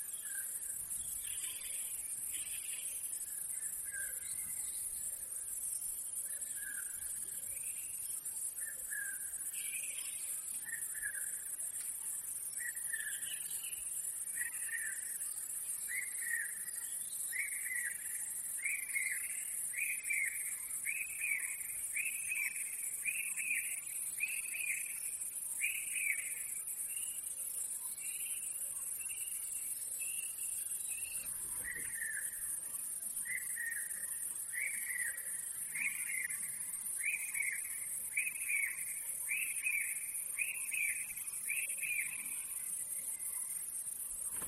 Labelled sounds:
Dark Hawk-Cuckoo (Hierococcyx bocki)
- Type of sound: song